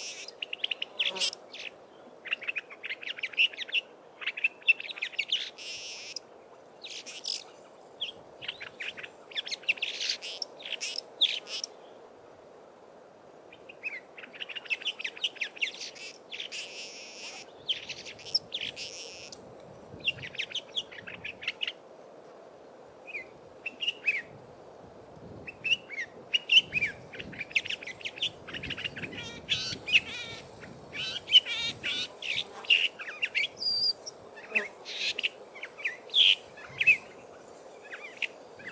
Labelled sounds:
Southern Fiscal (Lanius collaris)